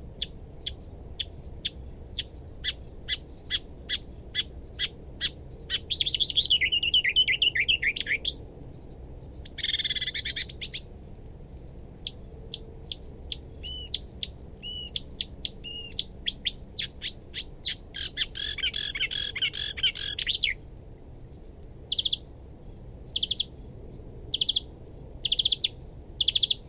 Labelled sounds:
Marsh Warbler (Acrocephalus palustris)
- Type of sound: song